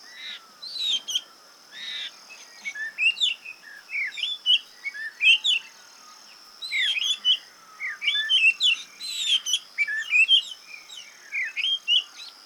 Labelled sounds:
Rufous-necked Laughingthrush (Pterorhinus ruficollis)